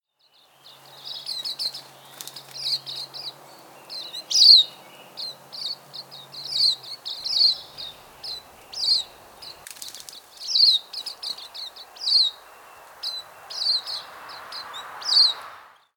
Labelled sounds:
Silvereye (Zosterops lateralis)
- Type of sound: call
- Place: Ngunguru, Whangarei District, Northland, New Zealand
- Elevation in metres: 10
- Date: 2018-09-23 10:17
- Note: Small nearby flock foraging